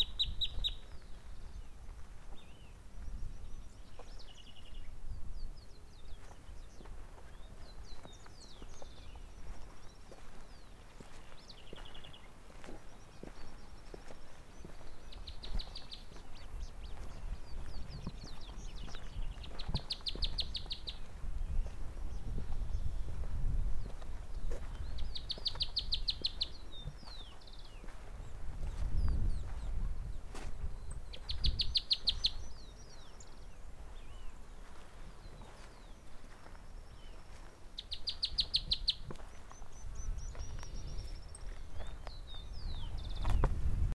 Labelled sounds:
Chaco Earthcreeper (Tarphonomus certhioides)
- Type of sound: song